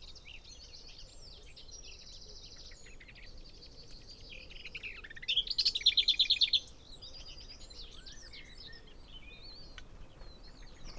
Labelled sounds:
Lesser Whitethroat (Curruca curruca)
- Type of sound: song